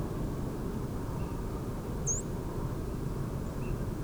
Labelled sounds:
Chipping Sparrow (Spizella passerina)
- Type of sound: nocturnal flight call
- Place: Township Of Cavan Monaghan (near Millbrook), Peterborough County, Ontario, Canada
- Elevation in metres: 260
- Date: 2022-10-01 06:30
- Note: Millbrook NFC Station, 160 ms, 6.3 - 10 kHz